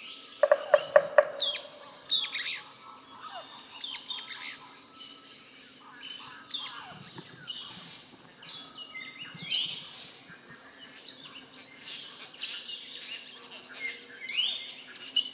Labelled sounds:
Pale-billed Woodpecker (Campephilus guatemalensis)
- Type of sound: drumming